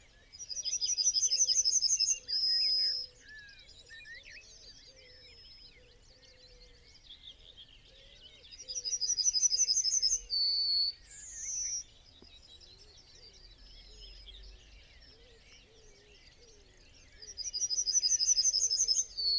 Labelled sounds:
Yellowhammer (Emberiza citrinella)